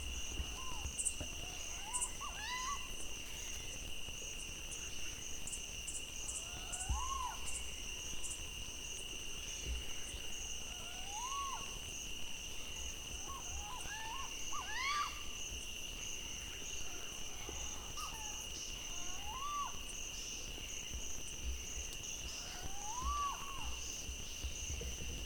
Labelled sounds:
White-crested Hornbill (Horizocerus albocristatus)
- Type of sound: call
- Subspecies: macrourus
- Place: New Debiso, Bia, Western Region, Ghana
- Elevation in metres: 200
- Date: 2001-01-20 17:00
- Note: No modification. On a trail near the New Debiso entrance of Bia NP, but no exact coordinates. A White-crested Hornbill flew away, landed and then these calls were heard (maybe several individuals) from the canopy